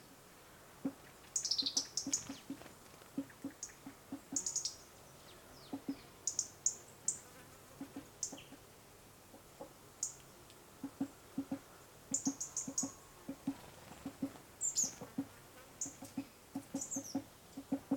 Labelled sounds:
European Robin (Erithacus rubecula)
- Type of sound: alarm call
- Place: Gmina Rydzyna (near Robczysko), leszczyński, Greater Poland Voivodeship, Poland
- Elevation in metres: 90
- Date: 2021-08-29 17:00
- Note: Group of pine trees in the meadows complex in a small river valley. Recorder Zoom H5+Sennheiser MKE 600. No edit